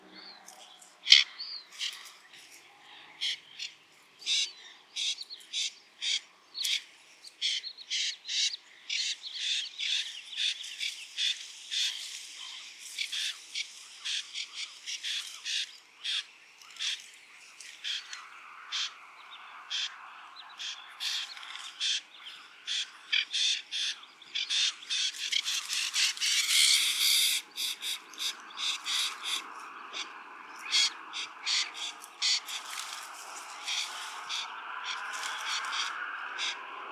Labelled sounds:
Eurasian Reed Warbler (Acrocephalus scirpaceus)
- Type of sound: begging call, call
- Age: juvenile
- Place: Vauvert, Gard, Occitanie, France
- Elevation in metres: 0
- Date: 2017-07-29 08:00
- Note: recently fledged young